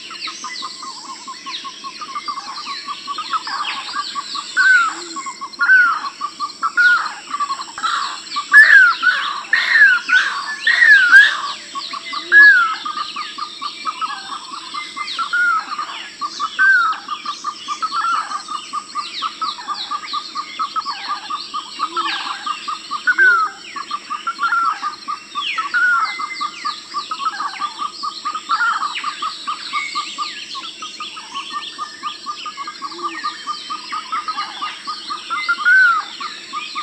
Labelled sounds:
Pale-vented Bush-hen (Amaurornis moluccana)
- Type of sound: call